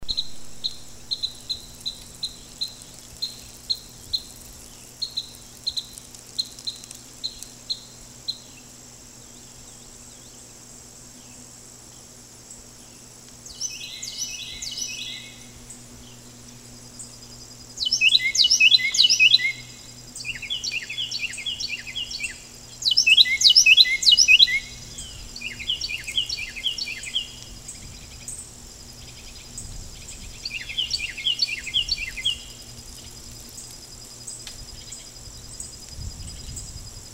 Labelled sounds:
Carolina Wren (Thryothorus ludovicianus)
- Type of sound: call, song
- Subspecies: ludovicianus
- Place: Knoxville, Tennessee, United States
- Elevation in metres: 300
- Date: 2010-09-29
- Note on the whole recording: Three birds calling to each other